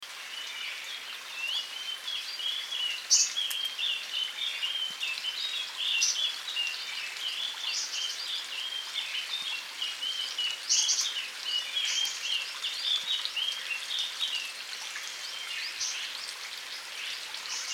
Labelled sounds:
Nilgiri Flycatcher (Eumyias albicaudatus)
- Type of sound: call
- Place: above Deshadan Hotel, Munnar, Pallivasal, Idukki, Kerala, India
- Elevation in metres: 1700
- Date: 2016-02-05 10:12